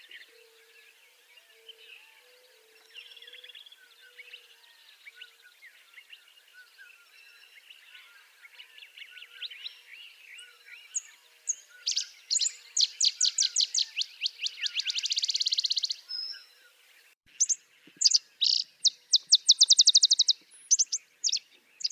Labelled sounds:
Botteri's Sparrow (Peucaea botterii)
- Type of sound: dawn song